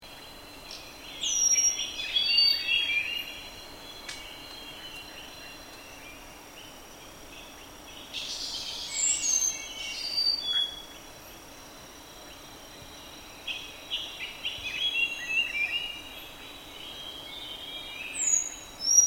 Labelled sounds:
White-throated Jungle Flycatcher (Vauriella albigularis)
- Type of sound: song
- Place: Negros; Patag, Philippines
- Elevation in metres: 840
- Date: 2010-05-15
- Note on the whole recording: Previously published on AVoCet as AV10819. Certainty: 100%. ID determined by: not specifically indicated; recordist normally sees birds recorded and indicates if any question. GPS: recordist's estimate